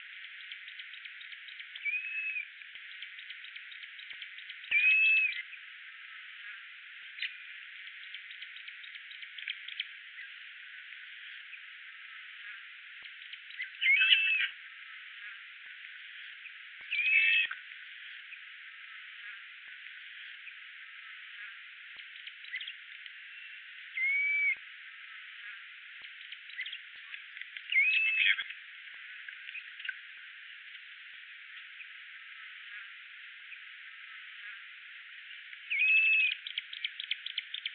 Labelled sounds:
Blue-naped Mousebird (Urocolius macrourus)
- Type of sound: call
- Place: Babati, Manyara Region, Tanzania
- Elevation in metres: 1000
- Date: 2018-06-13 16:00